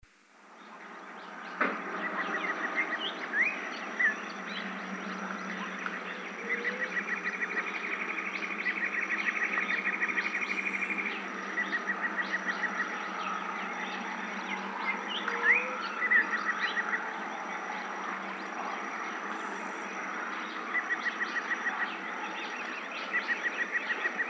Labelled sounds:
Northern White-fringed Antwren (Formicivora intermedia)
- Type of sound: song
- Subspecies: intermedia
- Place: Colombia Sabana Grande (aprox 20 km al W de la ciudad de Riohacha), Municipio Riohacha, La Guajira, Colombia
- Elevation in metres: 3
- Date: 2000-11-01